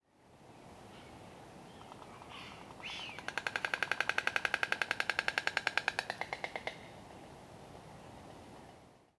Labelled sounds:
White Stork (Ciconia ciconia)
- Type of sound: begging call, song
- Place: Tori, Tori Parish, Pärnu maakond, Estonia
- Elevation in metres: 20
- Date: 2023-06-25 06:30